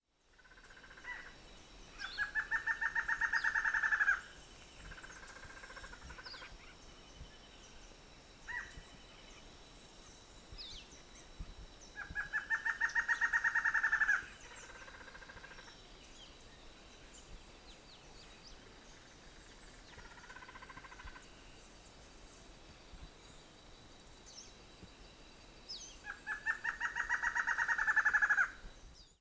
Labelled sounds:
Lined Antshrike (Thamnophilus tenuepunctatus)
- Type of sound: call
- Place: Provincia de Napo, Ecuador
- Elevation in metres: 1400
- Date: 2016-07-12 08:00